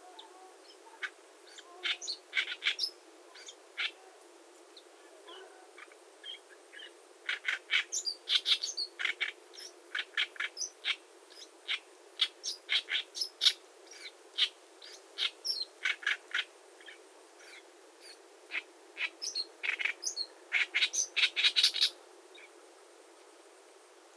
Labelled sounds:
Oriental Reed Warbler (Acrocephalus orientalis)
- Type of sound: song